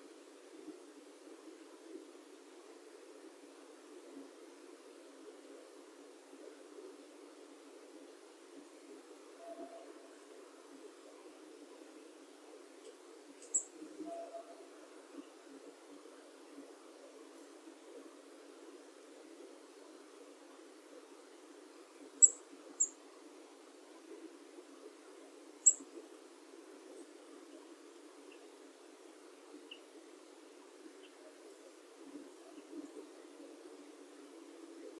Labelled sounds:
Great Tit (Parus major)
- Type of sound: call